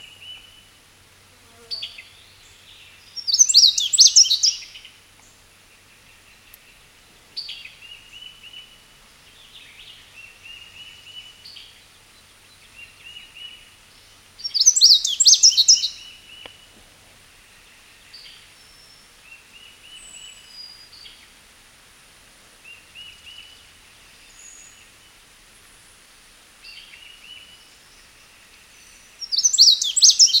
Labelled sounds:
Indigo Bunting (Passerina cyanea)
- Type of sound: song
- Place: Frog Pond Turf farm, Hurtsboro, Russell County, Alabama, United States
- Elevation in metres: 80
- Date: 2016-04-28 13:00